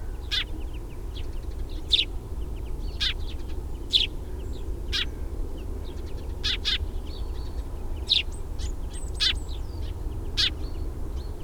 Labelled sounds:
Eurasian Tree Sparrow (Passer montanus)
- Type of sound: call